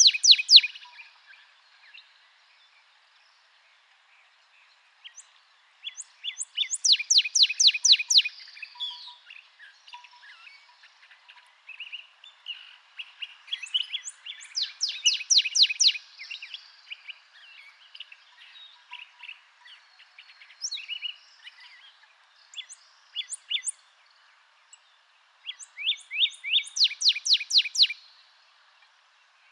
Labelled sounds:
Curve-billed Thrasher (Toxostoma curvirostre)
- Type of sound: song